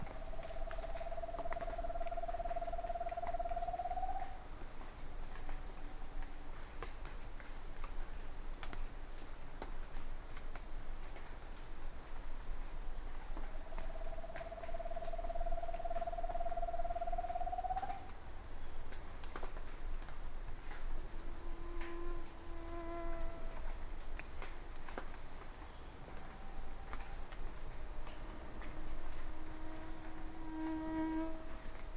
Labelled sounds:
Giant Antpitta (Grallaria gigantea)
- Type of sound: song
- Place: Reserva Las Grallarias, Mindo, Pichincha, Ecuador
- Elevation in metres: 1840
- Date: 2011-03-27 09:27
- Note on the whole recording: After playback. Distance to mic. 12m, seen down to 5m later